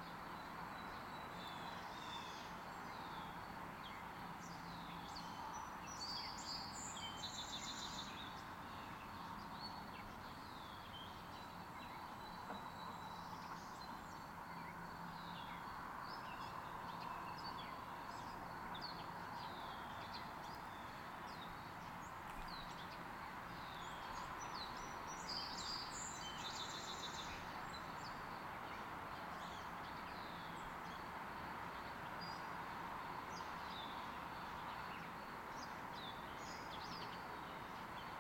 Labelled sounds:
Song Sparrow (Melospiza melodia)
- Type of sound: song